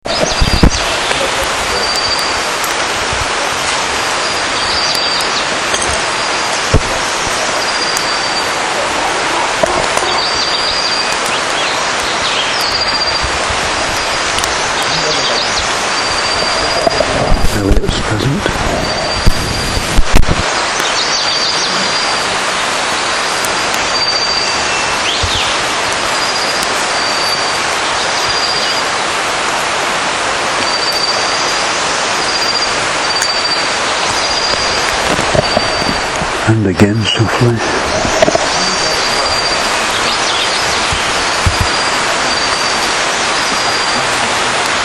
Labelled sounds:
Elliot's Pheasant (Syrmaticus ellioti)
- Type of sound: call
- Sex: female
- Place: Wuyishan, Jiangxi, China
- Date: 2012-05-24
- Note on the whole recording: not seen. ID by local guide